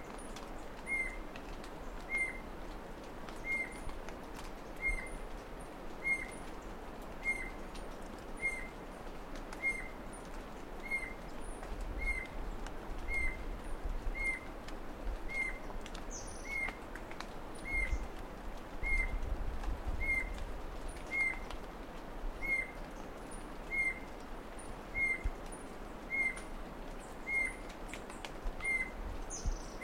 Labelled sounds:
White-bellied Antpitta (Grallaria hypoleuca)
- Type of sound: song - call - song